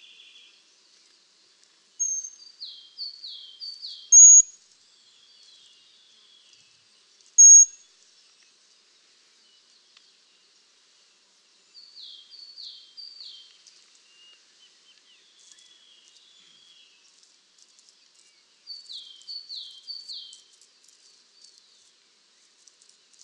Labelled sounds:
Bar-tailed Treecreeper (Certhia himalayana)
- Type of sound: call